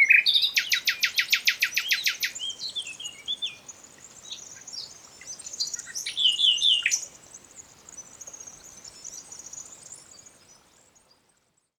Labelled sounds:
Common Nightingale (Luscinia megarhynchos)
- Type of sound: song